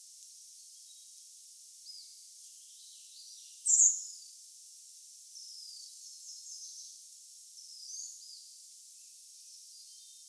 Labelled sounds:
Golden-browed Warbler (Basileuterus belli)
- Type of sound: song
- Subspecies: bateli
- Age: adult
- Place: Reserva de la Chara Pinta (Tufted Jay Preserve), Sinaloa, Mexico
- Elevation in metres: 2200
- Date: 2020-07-10 20:30